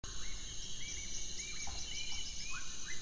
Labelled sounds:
Plain Xenops (Xenops minutus)
- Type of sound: call, song
- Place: El Dorado, Loreto, Peru
- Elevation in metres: 120
- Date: 2015-07-01 07:00
- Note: Can someone help me to identify the spcies singing in this short recording?